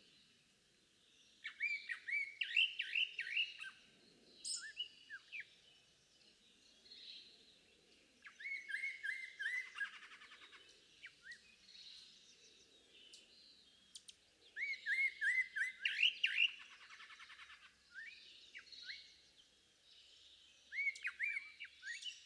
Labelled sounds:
Blue Mockingbird (Melanotis caerulescens)
- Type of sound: song